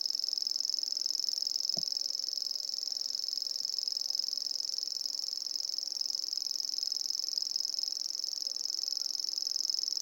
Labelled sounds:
Common Grasshopper Warbler (Locustella naevia)
- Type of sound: song